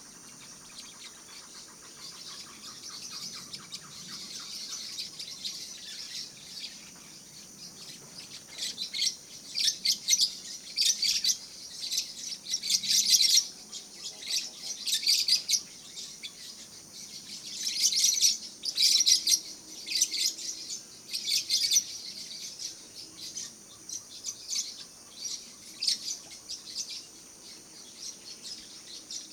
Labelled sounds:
Spectacled Parrotlet (Forpus conspicillatus)
- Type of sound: call